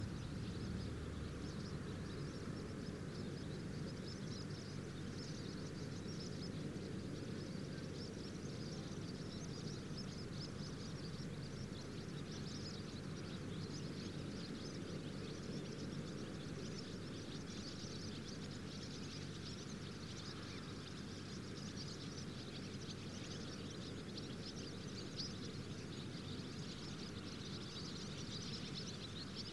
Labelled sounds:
Barn Swallow (Hirundo rustica)
- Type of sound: call
- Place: Ballyvoge, Cork, County Cork, Ireland
- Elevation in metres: 20
- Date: 2022-08-21 21:00
- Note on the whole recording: Flock going to roost